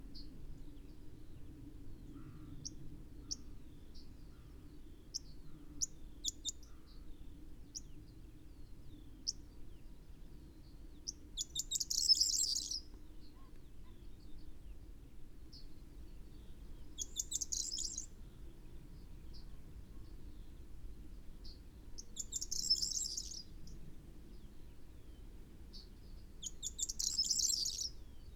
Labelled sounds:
Corn Bunting (Emberiza calandra)
- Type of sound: call, song
- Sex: male
- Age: adult
- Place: Ryedale District, (near Helperthorpe), North Yorkshire, England, United Kingdom
- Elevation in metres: 90
- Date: 2021-03-17 07:19
- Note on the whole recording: Corn bunting call ... song ... dpa 4060s in parabolic to MixPre3 ... not edited ... background noise